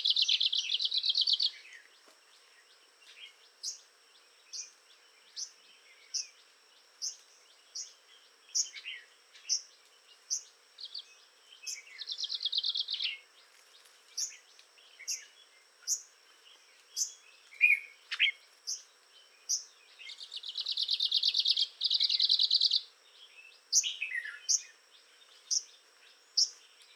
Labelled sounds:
Arctic Warbler (Phylloscopus borealis)